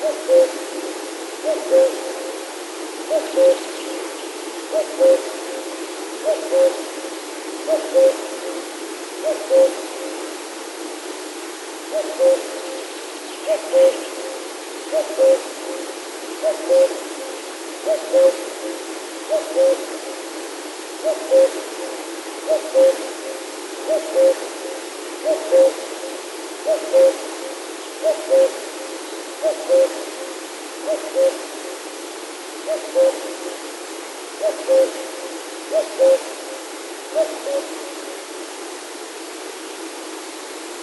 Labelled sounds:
Common Cuckoo (Cuculus canorus)
- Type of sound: song